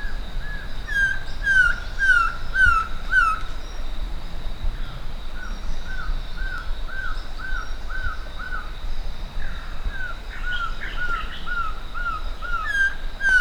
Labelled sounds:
Black-throated Trogon (Trogon rufus)